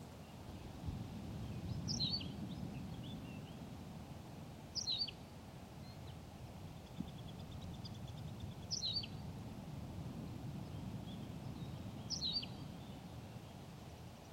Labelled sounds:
Tawny Pipit (Anthus campestris)
- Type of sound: song